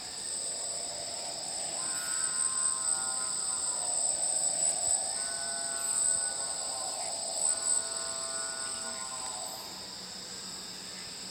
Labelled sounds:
Capuchinbird (Perissocephalus tricolor)
- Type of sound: song
- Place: Saül, Arrondissement de St.-Laurent-du-Maroni, French Guiana
- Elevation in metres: 220
- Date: 2022-11-17 11:00